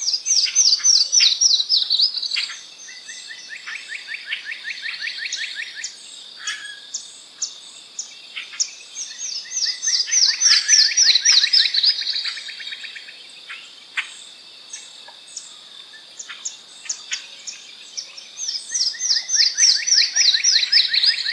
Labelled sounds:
Yellow-throated Warbler (Setophaga dominica)